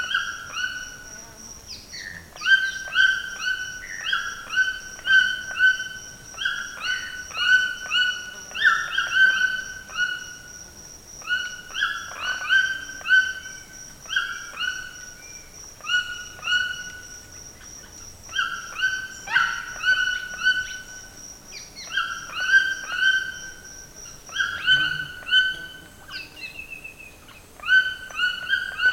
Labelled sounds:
White-throated Toucan (Ramphastos tucanus)
- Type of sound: song